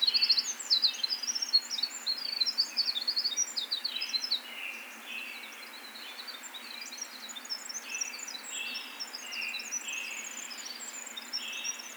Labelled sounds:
Winter Wren (Troglodytes hiemalis)
- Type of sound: song